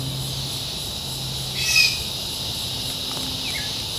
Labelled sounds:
Blue Jay (Cyanocitta cristata)
- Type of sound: Call
- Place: TOS Hooks Woods, High Island, TX, United States
- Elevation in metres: 5
- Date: 2010-06-21